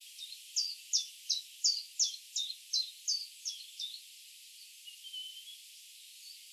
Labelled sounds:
Common Chiffchaff (Phylloscopus collybita)
- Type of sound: song
- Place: Neuburg-Schrobenhausen (near Neuburg), Oberbayern, Bayern, Germany
- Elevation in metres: 380
- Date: 2015-03-26 05:00